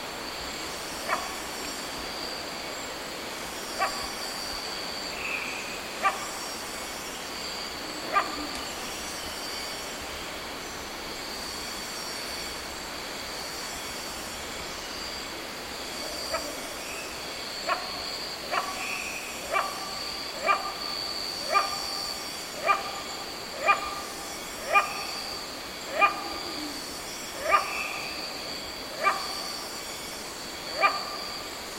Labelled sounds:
Knobbed Hornbill (Rhyticeros cassidix)
- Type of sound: call
- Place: Tangkoko Nature Reserve, Sulawesi, Indonesia
- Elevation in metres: 10
- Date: 2013-09-20 08:30